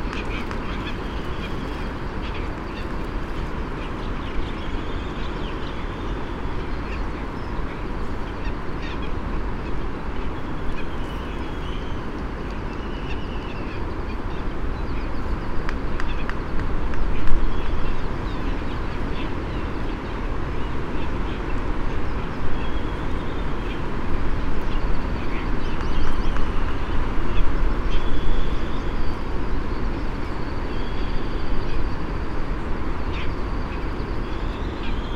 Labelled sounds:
Great Frigatebird (Fregata minor)
- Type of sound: call, flight call
- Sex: female, male
- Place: Sand Island Midway Atoll, United States
- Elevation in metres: 10
- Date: 2012-03-16 14:30
- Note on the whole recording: Great frigate bird soundscape ... parbolic ... very windy